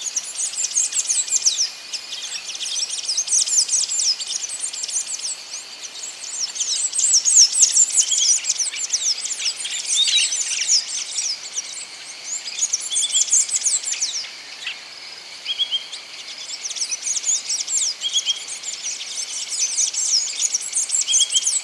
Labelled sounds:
Palm Tanager (Thraupis palmarum)